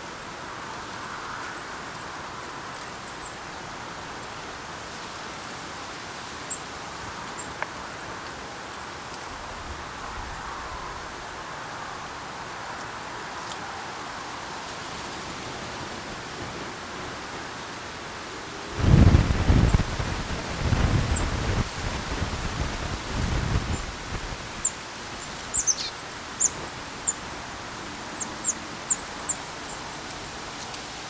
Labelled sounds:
Black-capped Chickadee (Poecile atricapillus)